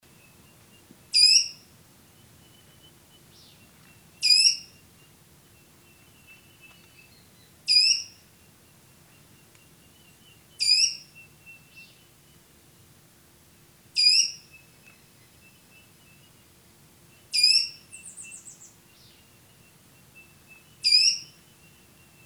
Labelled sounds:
Santa Marta Antpitta (Grallaria bangsi)
- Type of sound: call
- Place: Magdalena: San Lorenzo ridge, Sierra Nevada de Santa Marta, Colombia
- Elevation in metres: 2550
- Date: 2007-02-03 07:40
- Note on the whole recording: Bamboo thicket in humid forest. Krabbe (2008) cut 7. Tape reference: A 220-230